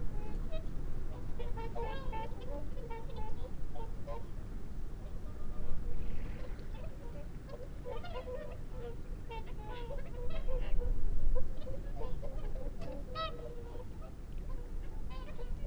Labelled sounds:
Whooper Swan (Cygnus cygnus)